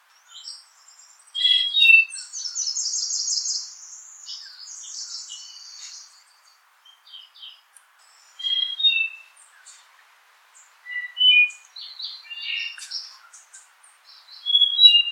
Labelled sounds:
Speckled Nightingale-Thrush (Catharus maculatus)
- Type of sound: song
- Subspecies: maculatus
- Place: Mindo (near San Carlos), Cantón San Miguel de Los Bancos, Pichincha, Ecuador
- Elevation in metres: 1400
- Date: 2023-08-13 11:00